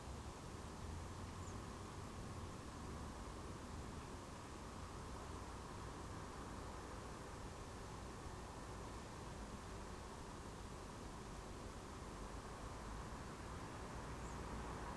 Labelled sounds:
Hawfinch (Coccothraustes coccothraustes)
- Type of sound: nocturnal flight call
- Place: Bondues, Nord, Hauts-de-France, France
- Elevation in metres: 20
- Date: 2020-05-07 02:00